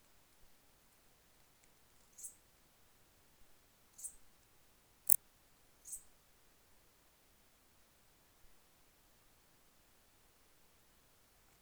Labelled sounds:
Dark Bush-cricket (Pholidoptera griseoaptera)
- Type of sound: calling song
- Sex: male
- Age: adult
- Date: 2008-09-02 01:00
- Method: studio recording
- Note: original filename: PHGR0802.wav, in großem Droso-Gefäß; Mikro im Gefäß; im Hintergrund Ph. transsylvanica; 4 Verse in 30 min